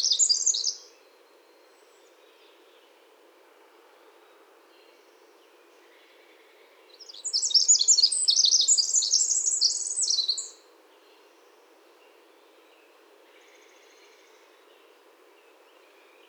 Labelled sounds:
Pacific Wren (Troglodytes pacificus)
- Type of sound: song